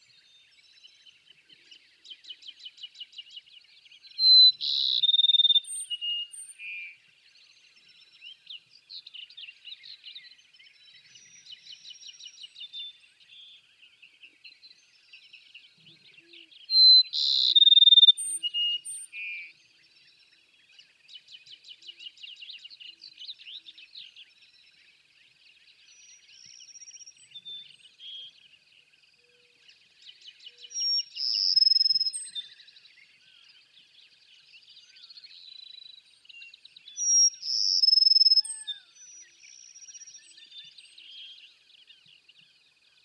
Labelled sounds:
Cassin's Sparrow (Peucaea cassinii)
- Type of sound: dawn song